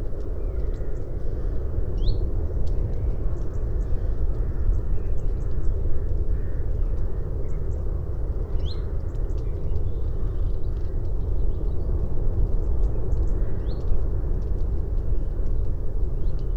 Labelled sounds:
Common Chiffchaff (Phylloscopus collybita)
- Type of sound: call, Ocean
- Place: Tacumshin Lake (East End), County Wexford, Ireland
- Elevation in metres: 0
- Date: 2023-01-02 10:00